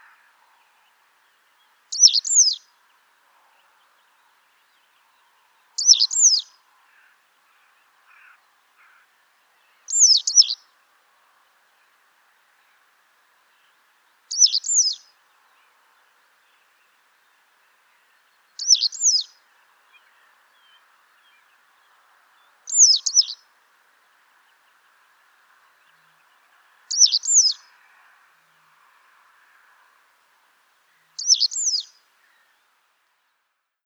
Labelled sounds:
Citrine Wagtail (Motacilla citreola)
- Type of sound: song